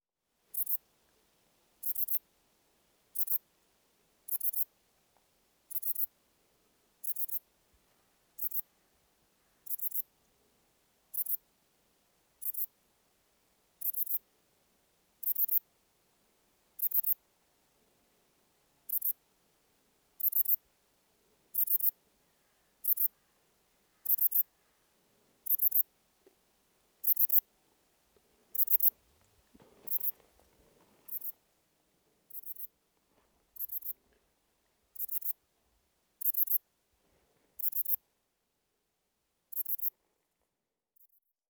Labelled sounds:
Ephippiger diurnus
- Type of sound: calling song
- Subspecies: cunii
- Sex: male
- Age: adult
- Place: Sainte-Colombe-sur-Guette, Aude, Occitanie, France
- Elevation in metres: 1400
- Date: 2022-10-30 13:25
- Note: Same as XC758870 and XC758871. sd702 + em258 + pro mini parabolic